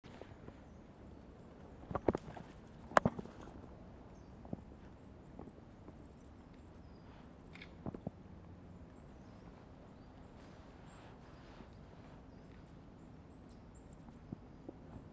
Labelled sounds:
Goldcrest (Regulus regulus)
- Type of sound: call
- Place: Turkivs'kyi district, L'vivs'ka oblast, Ukraine
- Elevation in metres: 950
- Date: 2018-11-04 18:00